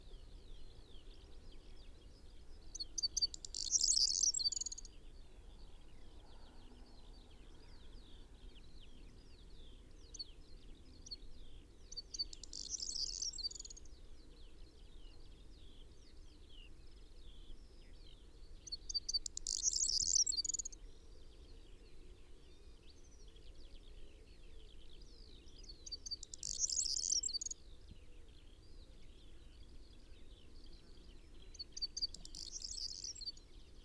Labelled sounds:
Corn Bunting (Emberiza calandra)
- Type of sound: song
- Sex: male
- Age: adult
- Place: Ryedale District, (near West Lutton), North Yorkshire, England, United Kingdom
- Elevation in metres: 100
- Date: 2020-06-24 07:32
- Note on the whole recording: Corn bunting song ... dpa 4060s in parabolic to MixPre3 ... not edited ... background noise